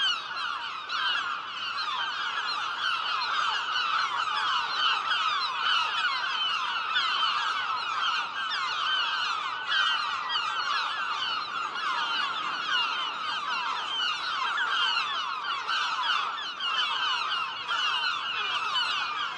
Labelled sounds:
European Herring Gull (Larus argentatus)
- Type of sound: call